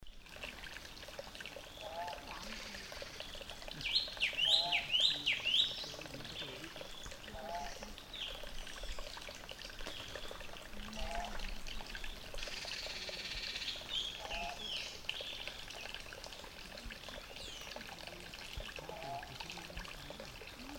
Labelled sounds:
Streak-backed Oriole (Icterus pustulatus)
- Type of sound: call, song
- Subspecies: sclateri
- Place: Reserva Natural Privada Katias, San Juan de Flores, Francisco Morazán, Honduras
- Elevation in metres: 700
- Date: 2015-05-21 07:30